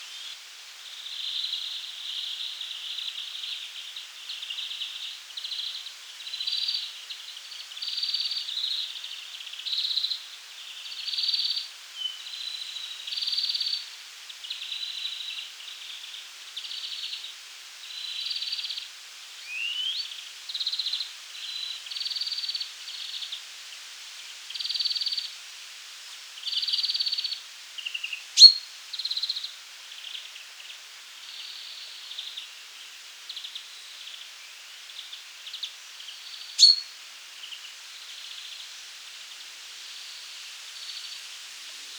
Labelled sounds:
European Greenfinch (Chloris chloris)
- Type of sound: call, flight call, song
- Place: Oberhauser Weiher, near Dettenschwang, near Landsberg, Oberbayern, Bayern, Germany
- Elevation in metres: 700
- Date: 2016-03-13 09:19
- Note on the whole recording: At least six Greenfinches, flying to and fro, mostly in a big oak, singing very excited. Because of their excitement their songs are reduced. Cold, grey and windy weather